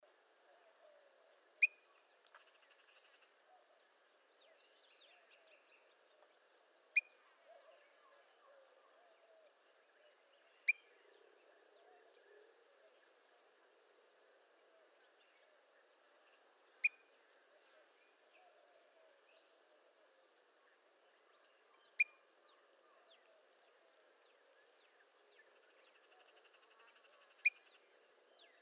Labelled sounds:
Yellow Grosbeak (Pheucticus chrysopeplus)
- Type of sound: call, song
- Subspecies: dilutus
- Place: Parque La Colorada, Álamos, Sonora, Mexico
- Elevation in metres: 400
- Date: 2018-07-19 18:38
- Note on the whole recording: individual no 1 recorded today; intervals shortened at 1:43 and 2:17 in a cicada period (filtered partially); adult male calls and song from exposed perch 12m up